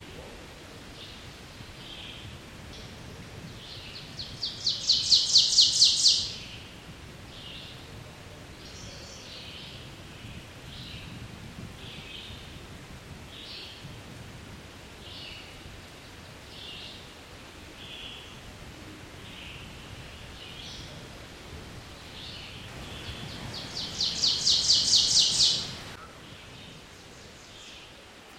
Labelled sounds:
Ovenbird (Seiurus aurocapilla)
- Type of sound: call
- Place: Chattahoochee National Forest (near Blairsville), Union County, Georgia, United States
- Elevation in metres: 800
- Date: 2014-05-19 11:00